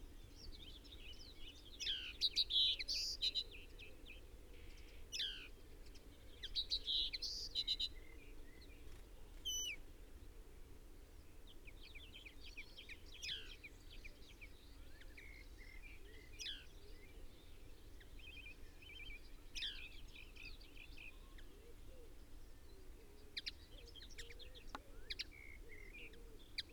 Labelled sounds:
Common Linnet (Linaria cannabina)
- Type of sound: song
- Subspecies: cannabina
- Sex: male
- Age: adult
- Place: Ryedale District (near Helperthorpe), North Yorkshire, England, United Kingdom
- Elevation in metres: 80
- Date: 2021-05-08 05:26